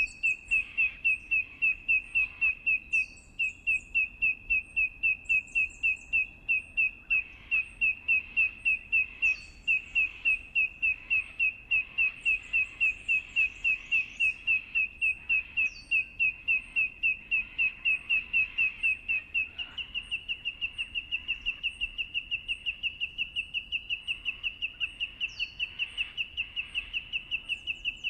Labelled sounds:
White-throated Treecreeper (Cormobates leucophaea)
- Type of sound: Agitated Call